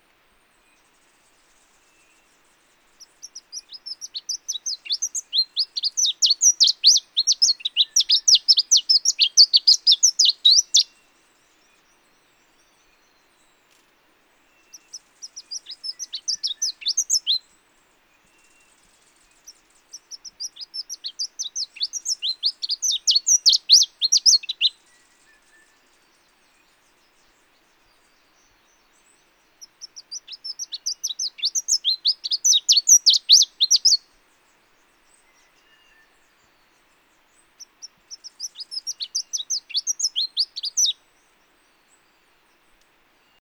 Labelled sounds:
Citrine Warbler (Myiothlypis luteoviridis)